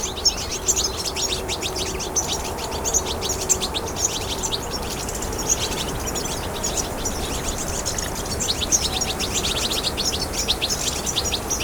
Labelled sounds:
European Goldfinch (Carduelis carduelis)
- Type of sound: call